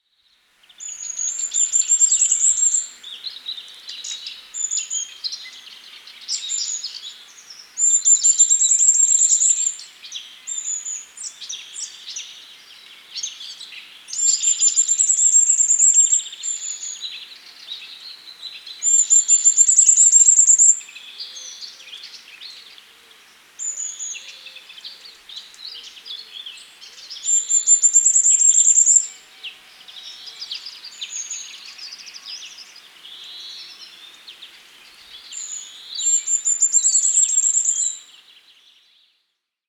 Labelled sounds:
Common Firecrest (Regulus ignicapilla)
- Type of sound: call, song
- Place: Costa del Sol (near Benahavís), Málaga, Andalucía, Spain
- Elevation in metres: 200
- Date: 2016-03-23 09:00